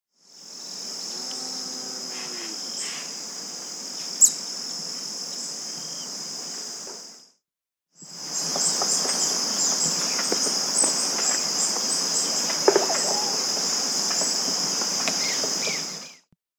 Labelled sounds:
Stripe-throated Hermit (Phaethornis striigularis)
- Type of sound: flight call, song
- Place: San Juan Bautista Valle Nacional, San Juan Bautista Valle Nacional, Oaxaca, Mexico
- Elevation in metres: 220
- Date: 2017-12-20 08:00